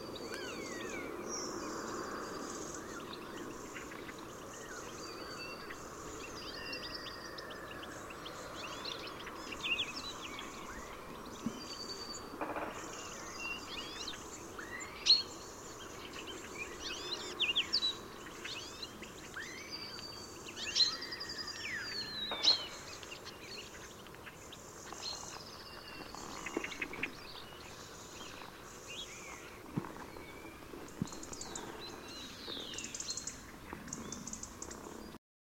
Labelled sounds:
Common Starling (Sturnus vulgaris)